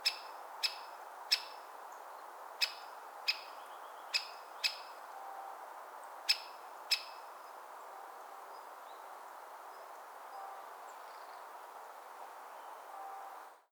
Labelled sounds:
Great Spotted Woodpecker (Dendrocopos major)
- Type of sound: call